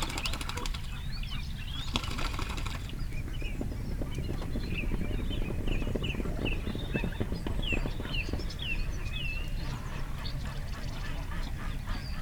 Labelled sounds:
Song Thrush (Turdus philomelos)
- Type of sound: song